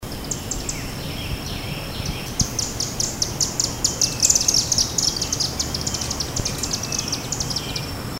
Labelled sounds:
Chimney Swift (Chaetura pelagica)
- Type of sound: call
- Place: Knoxville, Tennessee, United States
- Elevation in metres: 100
- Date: 2010-05-26
- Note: several birds circling low before coming to roost